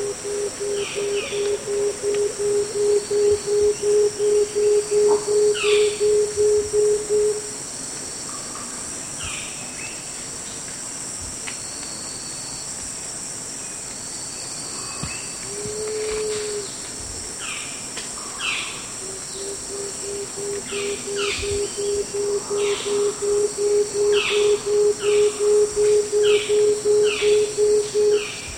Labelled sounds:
Stephan's Emerald Dove (Chalcophaps stephani)
- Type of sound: song